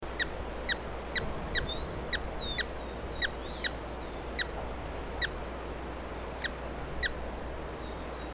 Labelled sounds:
Fiery-throated Hummingbird (Panterpe insignis)
- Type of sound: call
- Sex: male
- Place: Cerro de la Muerte summit, San José, Costa Rica
- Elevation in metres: 3000
- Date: 2019-07-23 13:00